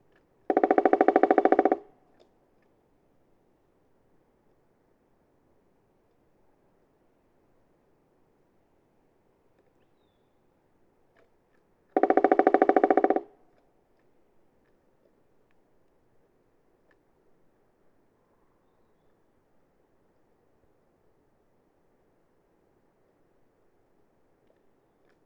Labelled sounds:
Eurasian Three-toed Woodpecker (Picoides tridactylus)
- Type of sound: drumming
- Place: Lavskrikeleden, Fulufjällets nationalpark, Älvdalen, Dalarna, Sweden
- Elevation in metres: 750
- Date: 2021-03-08 06:44
- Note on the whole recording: SINR≤69dB